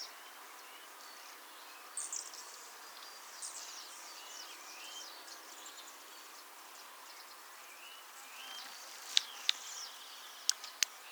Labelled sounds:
Spot-throated Hummingbird (Thaumasius taczanowskii)
- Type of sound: song